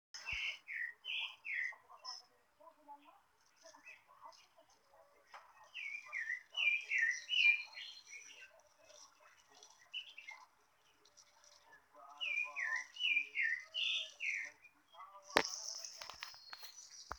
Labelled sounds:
Abyssinian Thrush (Turdus abyssinicus)
- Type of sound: song
- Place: kwakilusu, oloitoktok, Kenya
- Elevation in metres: 1400
- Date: 2018-10-16